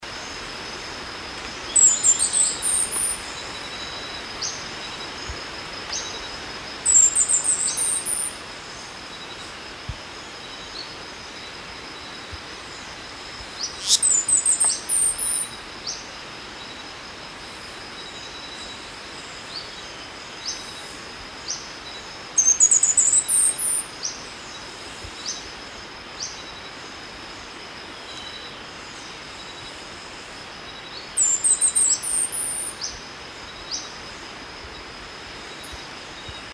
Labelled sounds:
Orange-billed Sparrow (Arremon aurantiirostris)
- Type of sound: song
- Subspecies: spectabilis
- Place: Zamora-Chinchipe: 'Cabañas Yankuam' 2 km S Las Orchideas, Nangaritza Valley, Ecuador
- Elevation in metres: 890
- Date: 2007-04-11 06:00